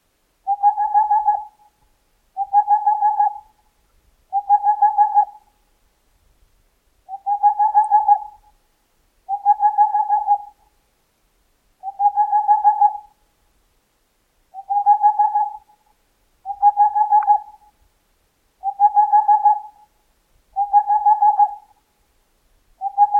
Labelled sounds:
Boreal Owl (Aegolius funereus)
- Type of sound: song